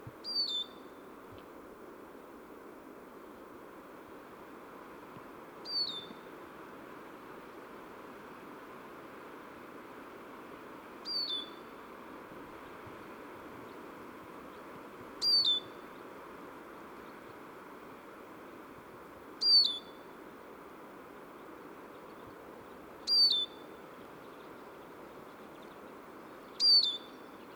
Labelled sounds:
Eurasian Siskin (Spinus spinus)
- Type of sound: call